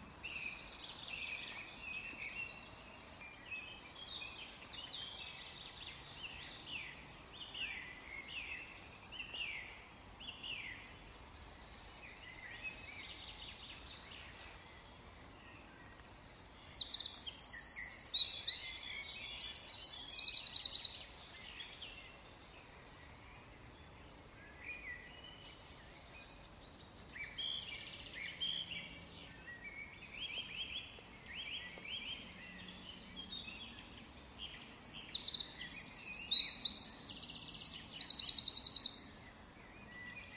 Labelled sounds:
Eurasian Wren (Troglodytes troglodytes)
- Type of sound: song